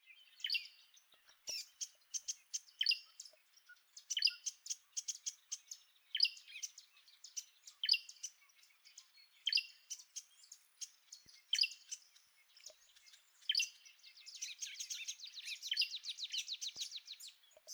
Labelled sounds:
Singing Cisticola (Cisticola cantans)
- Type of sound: song
- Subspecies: concolor
- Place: Gashiga, Garoua, North, Cameroon
- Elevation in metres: 340
- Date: 2017-06-11 12:00